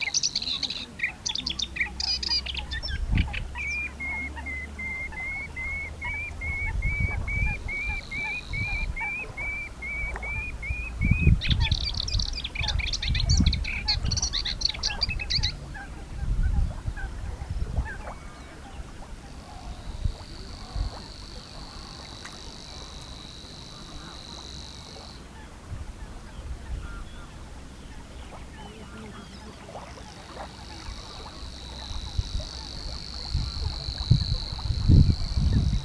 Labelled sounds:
Moustached Warbler (Acrocephalus melanopogon)
- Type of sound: song